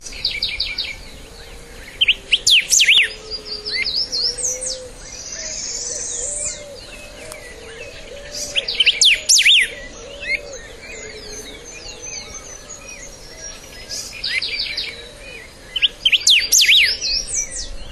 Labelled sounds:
Golden-billed Saltator (Saltator aurantiirostris)
- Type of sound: song
- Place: Arroyo Mataojo -Salto, Uruguay
- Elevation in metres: 140
- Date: 2010-11-28 06:00